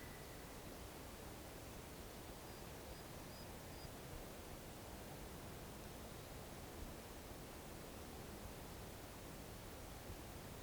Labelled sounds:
Black Woodpecker (Dryocopus martius)
- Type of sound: song